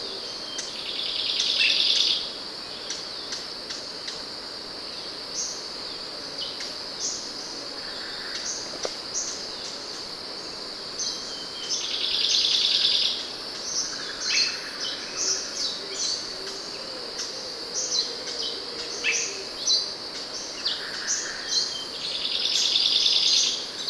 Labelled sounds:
Cinnamon Bracken Warbler (Bradypterus cinnamomeus)
- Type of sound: song
- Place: Vikongwa camp and general area, Ndundulu, Udzungwa Mts, Tanzania
- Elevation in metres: 1385
- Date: 2018-11-02 08:31